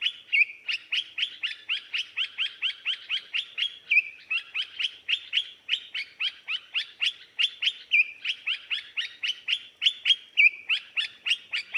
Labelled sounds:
Dark-capped Bulbul (Pycnonotus tricolor)
- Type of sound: call